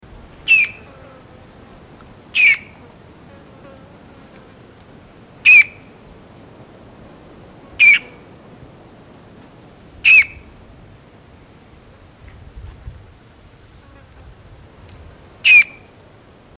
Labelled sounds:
Great Xenops (Megaxenops parnaguae)
- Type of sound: call
- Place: Araripe National Forest, Crato, Ceará State, Brazil
- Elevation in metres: 900
- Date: 2007-01-20 10:15
- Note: reponse to playback